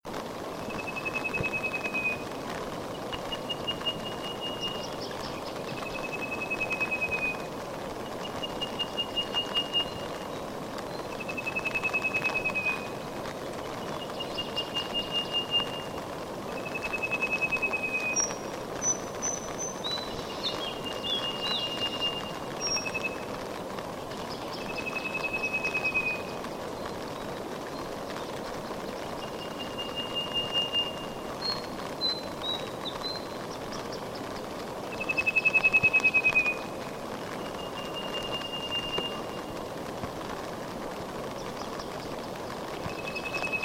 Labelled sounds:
Papuan Treecreeper (Cormobates placens)
- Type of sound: duet
- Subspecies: placens
- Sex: female, male
- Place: Road to Lake Habbema c3300m, Indonesia
- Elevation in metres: 3500
- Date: 2015-06-15 07:30
- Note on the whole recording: Placed with subspecies placens after Beehler & Pratt synonymised inexpectata